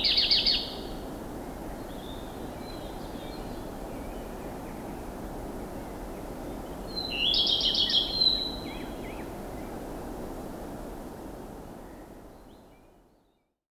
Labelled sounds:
Common Redstart (Phoenicurus phoenicurus)
- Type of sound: song